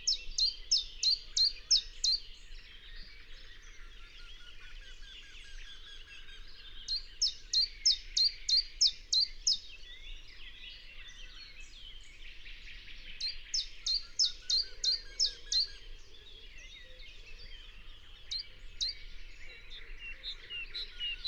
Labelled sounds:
Common Chiffchaff (Phylloscopus collybita)
- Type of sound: song